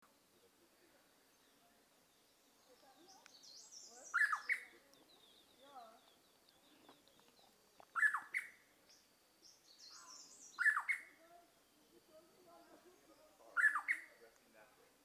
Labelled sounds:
Rusty-cheeked Scimitar Babbler (Erythrogenys erythrogenys)
- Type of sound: call
- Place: Camp X-Terra, Ranichauri, Tehri Garhwal, Uttarakhand, India
- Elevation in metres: 1900
- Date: 2017-10-11 07:30
- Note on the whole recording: Two pairs of birds calling from undergrowth in Oak-Rhododendron Mixed Forest, adjoining an apple orchard. Undergrowth consisted of shrubs of Rubus sp., Berberis sp. and Strobilanthes sp., herbaceous plants and leaf litter. Birds were foraging and calling >4ft from the ground. Cool (10-12 degrees C) and clear weather